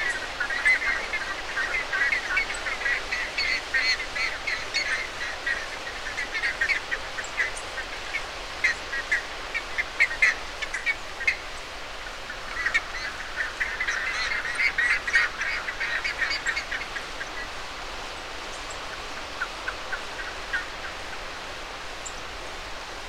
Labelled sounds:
Buff-necked Ibis (Theristicus caudatus)
- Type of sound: flight call